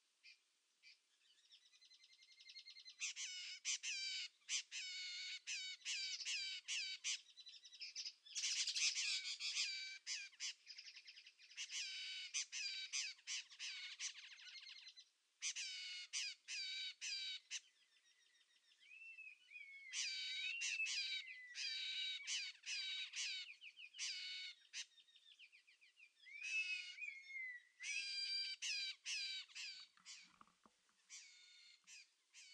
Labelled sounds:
Chinese Babax (Pterorhinus lanceolatus)
- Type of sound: call